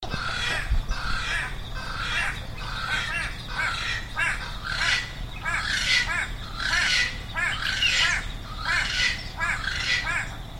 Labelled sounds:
Yellow-necked Spurfowl (Pternistis leucoscepus)
- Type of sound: call
- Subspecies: leucoscepus
- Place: Buffalo Springs and Samburu Reserves, Isiolo, Kenya
- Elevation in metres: 850
- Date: 2015-04-04 07:30